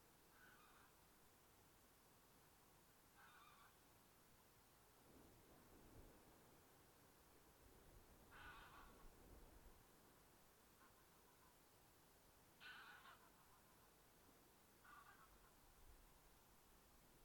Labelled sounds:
Greylag Goose (Anser anser)
- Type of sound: nocturnal flight call